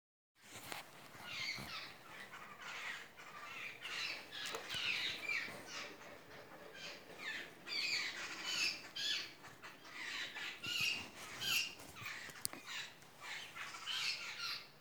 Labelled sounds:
Jungle Babbler (Argya striata)
- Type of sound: begging call
- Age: juvenile
- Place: Gandabandaurf Baijkot, Uttarkashi, Uttarakhand, India
- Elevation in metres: 1300
- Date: 2018-12-03 04:30